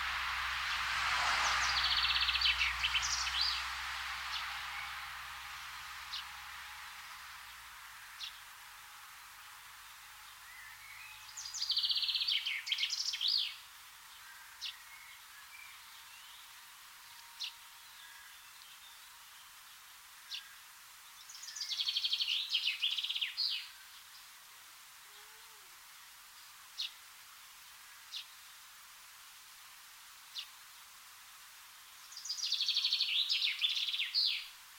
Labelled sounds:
Common Chaffinch (Fringilla coelebs)
- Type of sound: song